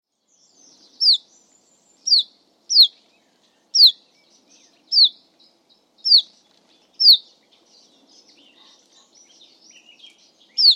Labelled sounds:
Iberian Chiffchaff (Phylloscopus ibericus)
- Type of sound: call
- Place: Alto das Rabadeiras, Forcarei, Galicia, Spain
- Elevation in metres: 700
- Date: 2022-05-01 13:00